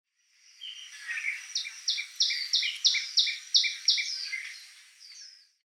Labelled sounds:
Common Tailorbird (Orthotomus sutorius)
- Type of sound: song
- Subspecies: longicauda
- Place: Xiamen Botanical Garden, Xiamen, Fujian, China
- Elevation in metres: 170
- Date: 2020-08-02 12:00